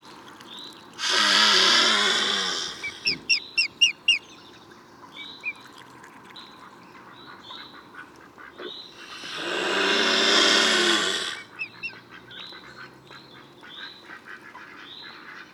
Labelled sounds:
Mute Swan (Cygnus olor)
- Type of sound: alarm call, begging call
- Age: juvenile
- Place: St. Ives, NV Cambridge, Cambridgeshire, United Kingdom
- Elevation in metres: 10
- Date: 2013-07-11 07:00